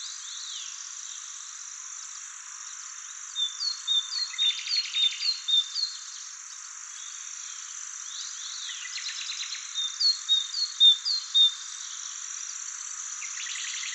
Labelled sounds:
Lanceolated Warbler (Locustella lanceolata)
- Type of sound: song